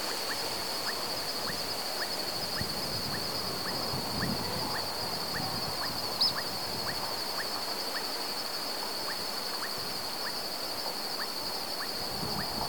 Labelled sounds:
Scarlet Flycatcher (Pyrocephalus rubinus)
- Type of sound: song